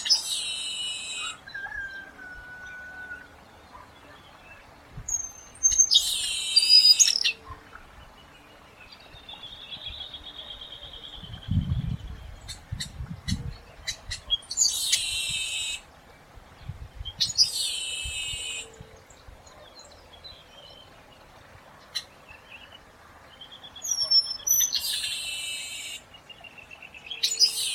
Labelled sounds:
Chestnut-capped Blackbird (Chrysomus ruficapillus)